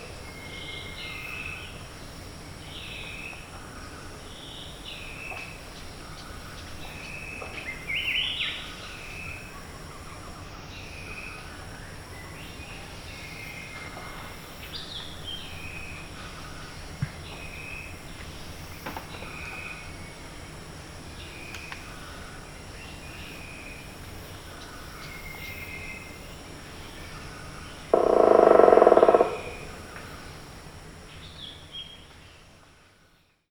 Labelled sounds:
Bamboo Woodpecker (Gecinulus viridis)
- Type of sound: drumming